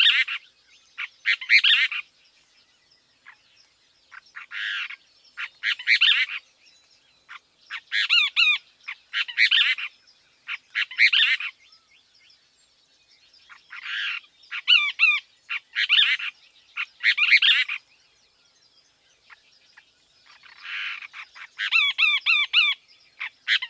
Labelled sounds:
Cassin's Kingbird (Tyrannus vociferans)
- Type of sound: dawn song